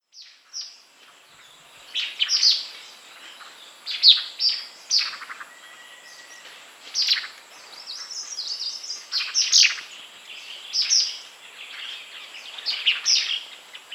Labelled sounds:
White-browed Laughingthrush (Pterorhinus sannio)
- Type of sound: call
- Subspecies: comis
- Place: Doi Lang West Slope, Doi Pha Hom Pok National Park, Fang, Chiang Mai, Thailand
- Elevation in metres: 1700
- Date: 2019-02-23 08:50